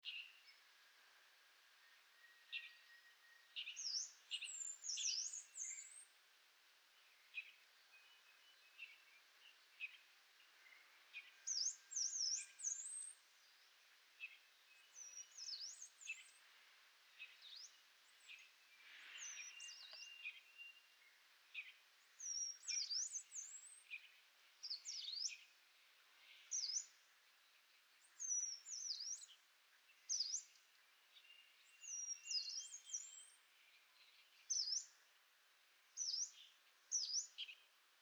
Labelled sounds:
Yellow-browed Warbler (Phylloscopus inornatus)
- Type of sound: song
- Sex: male
- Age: adult
- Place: Luojing Water Conservation Forest, Shanghai, China
- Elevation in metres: 0
- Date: 2023-04-22 06:26